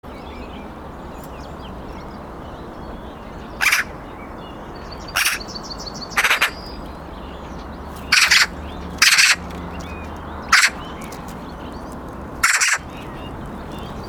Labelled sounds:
Eurasian Magpie (Pica pica)
- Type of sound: call
- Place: Cheboksary, gorod Cheboksary, Республика Чувашская - Чувашия, Russian Federation
- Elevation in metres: 190
- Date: 2020-04-15 05:00